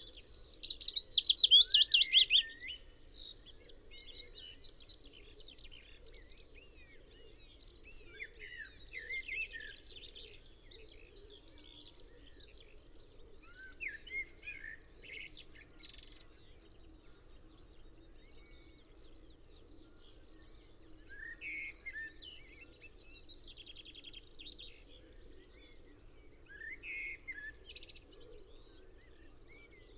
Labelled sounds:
Willow Warbler (Phylloscopus trochilus)
- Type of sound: song